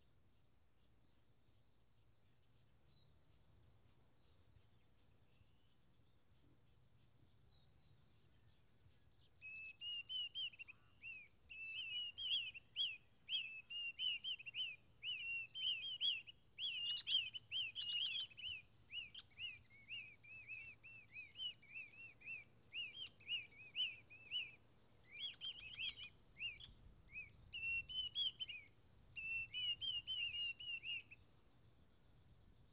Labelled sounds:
Diederik Cuckoo (Chrysococcyx caprius)
- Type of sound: song